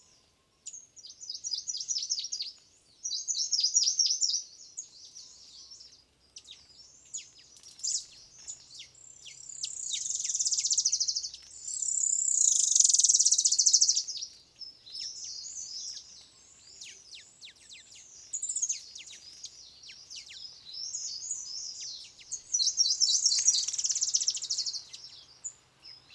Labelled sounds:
Buff-barred Warbler (Phylloscopus pulcher)
- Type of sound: song